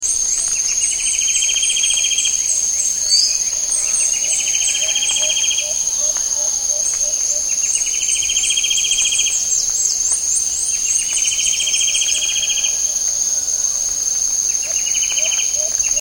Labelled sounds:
Rufous-fronted Tailorbird (Orthotomus frontalis)
- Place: PICOP, Bislig, Mindanao, Philippines
- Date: 2009-05-05 07:00